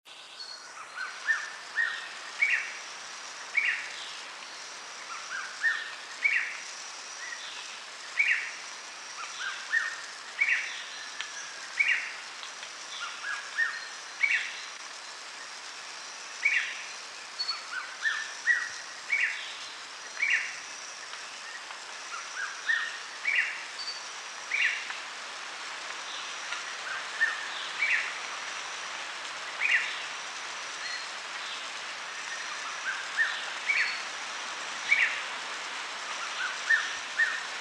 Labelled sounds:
Greyish Mourner (Rhytipterna simplex)
- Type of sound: dawn song
- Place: Estação Ecológica de Murici, Murici, Alagoas, Brazil
- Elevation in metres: 600
- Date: 2017-10-29 4:25
- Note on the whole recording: DCB 739-10A